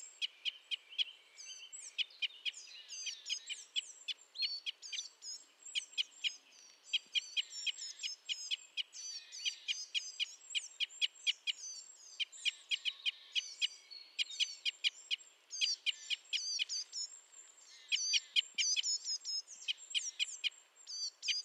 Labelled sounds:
Red Crossbill (Loxia curvirostra)